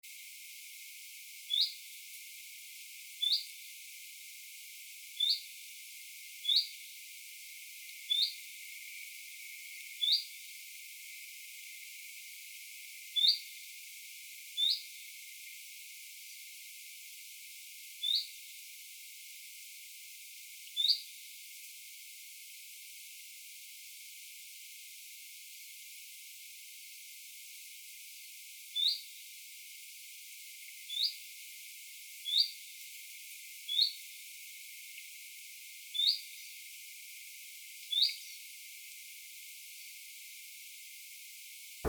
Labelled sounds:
Common Chiffchaff (Phylloscopus collybita)
- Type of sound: call
- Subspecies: abietinus
- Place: Cheboksary, gorod Cheboksary, Chuvash Republic, Russian Federation
- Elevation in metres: 160
- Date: 2014-08-01 15:00